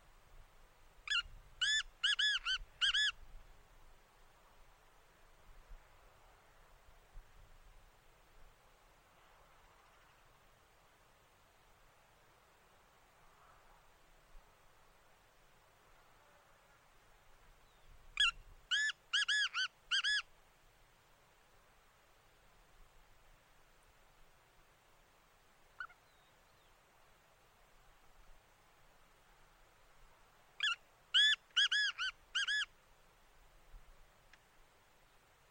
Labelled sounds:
Black Francolin (Francolinus francolinus)